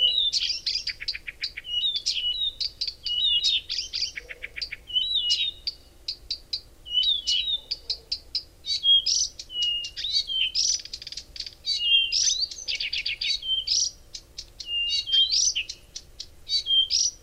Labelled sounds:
Blyth's Reed Warbler (Acrocephalus dumetorum)